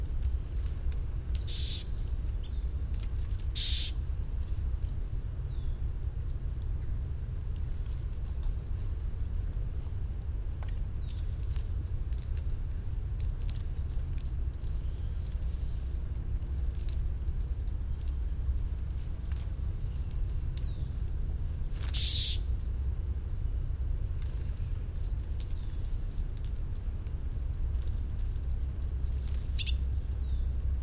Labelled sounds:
Mexican Chickadee (Poecile sclateri)
- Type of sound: call
- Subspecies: sclateri
- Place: Mex DF entrance Desierto de los Leones, Mexico
- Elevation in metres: 2900
- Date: 2015-11-12 09:30